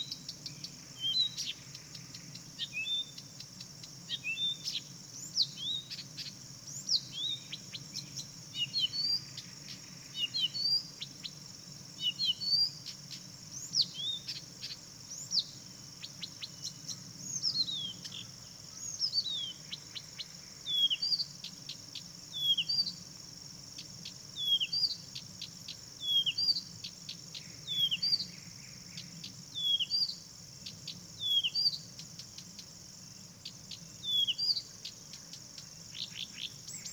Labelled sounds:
Blyth's Reed Warbler (Acrocephalus dumetorum)
- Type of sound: song